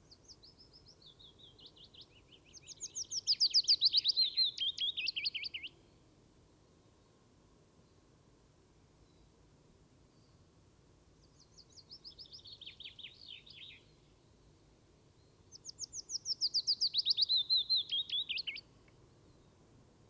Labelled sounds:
Willow Warbler (Phylloscopus trochilus)
- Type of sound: song